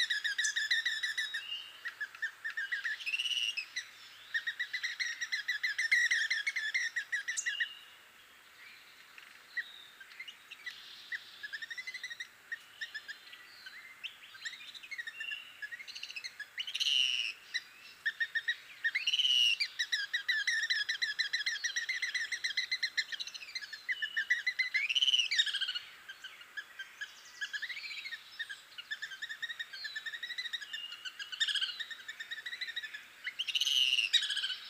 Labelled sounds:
Thick-billed Kingbird (Tyrannus crassirostris)
- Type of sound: call